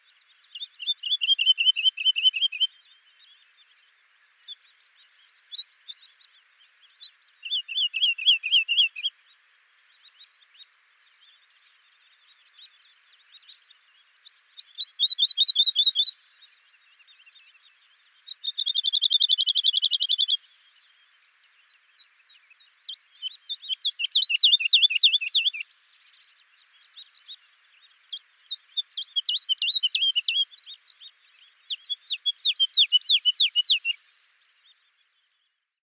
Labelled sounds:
Woodlark (Lullula arborea)
- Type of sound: song